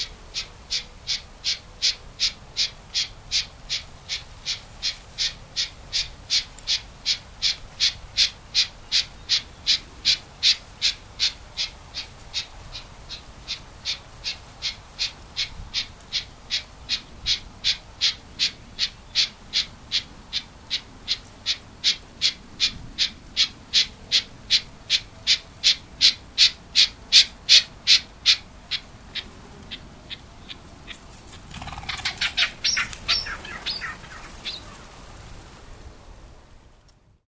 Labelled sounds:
Red-legged Partridge (Alectoris rufa)